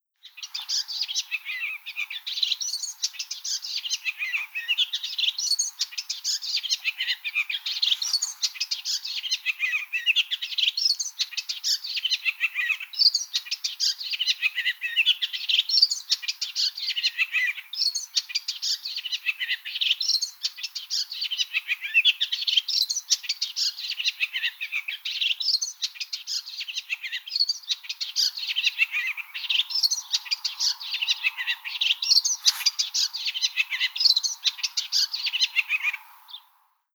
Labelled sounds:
Eastern Olivaceous Warbler (Iduna pallida)
- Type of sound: song
- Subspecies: elaeica
- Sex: male
- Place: Atakent Sitesi, Ankara, Turkey
- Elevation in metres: 1200
- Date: 2020-05-23 12:00